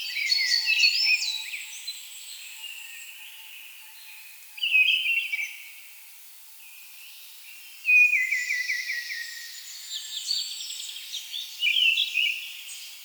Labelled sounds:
Mistle Thrush (Turdus viscivorus)
- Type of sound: song